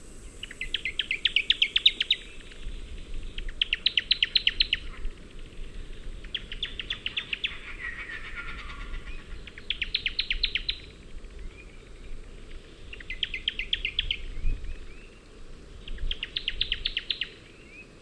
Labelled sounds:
Common Newtonia (Newtonia brunneicauda)
- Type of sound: song
- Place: Tsingy de Bemaraha, Madagascar
- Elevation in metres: 340
- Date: 2017-11-02 09:30